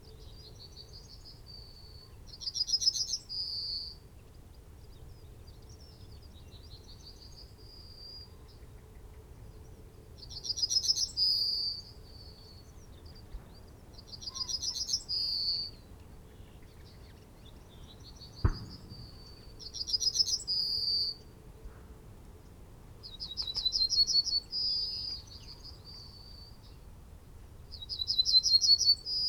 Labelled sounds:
Yellowhammer (Emberiza citrinella)
- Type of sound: song
- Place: Ryedale District (near West Lutton), North Yorkshire, England, United Kingdom
- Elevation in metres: 100
- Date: 2016-03-19 06:04